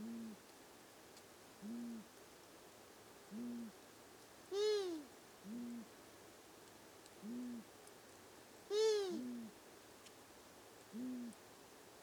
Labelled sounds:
Long-eared Owl (Asio otus)
- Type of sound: song